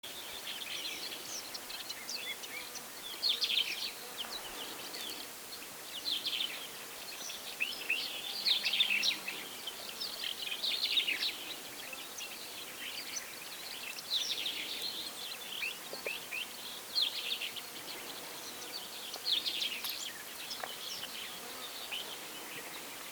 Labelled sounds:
Pied Wheatear (Oenanthe pleschanka)
- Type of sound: call
- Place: Zhanakorgan District, Kyzylorda Province, Kazakhstan
- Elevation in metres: 360
- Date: 2014-05-03 07:30